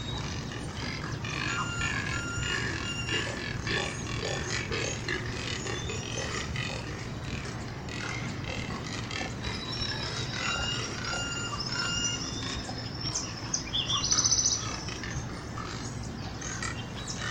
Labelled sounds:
Neotropic Cormorant (Nannopterum brasilianum)
- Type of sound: song